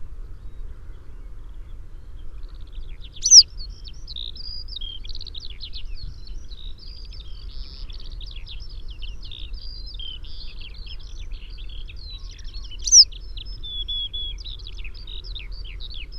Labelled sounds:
Western Yellow Wagtail (Motacilla flava)
- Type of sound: call